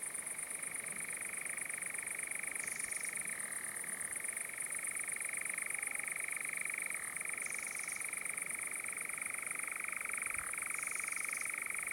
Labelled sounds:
European Nightjar (Caprimulgus europaeus)